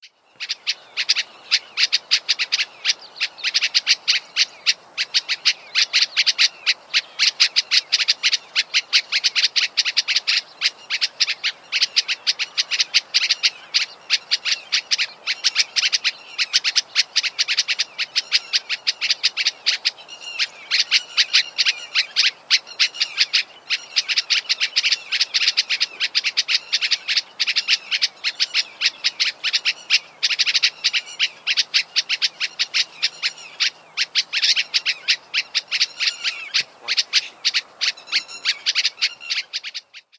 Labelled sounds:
White-eared Bulbul (Pycnonotus leucotis)
- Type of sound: call
- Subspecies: mesopotamia
- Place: Abu Dhabi, Abu Dhabi, United Arab Emirates
- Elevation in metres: 0
- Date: 2018-04-26 09:00